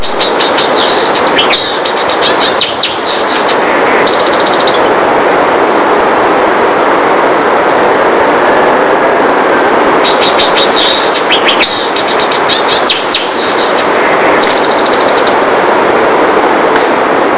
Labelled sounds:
San Andres Vireo (Vireo caribaeus)
- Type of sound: song
- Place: San Andres Island, Colombia
- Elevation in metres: 0
- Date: 2004-04-20
- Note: Courting song 1